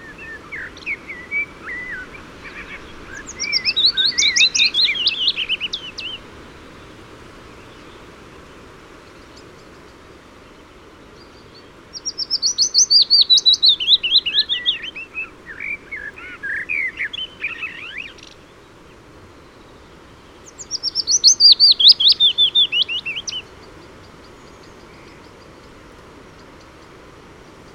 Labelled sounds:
Willow Warbler (Phylloscopus trochilus)
- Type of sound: song